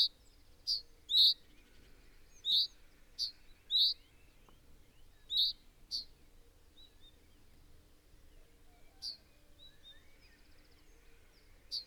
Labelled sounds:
Common Chaffinch (Fringilla coelebs)
- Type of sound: call